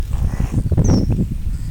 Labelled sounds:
Common Kingfisher (Alcedo atthis)
- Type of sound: flight call
- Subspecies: taprobana
- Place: Andamkulam (near Trincomalee), Trincomalee, Eastern Province, Sri Lanka
- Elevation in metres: 10
- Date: 2021-10-19 07:00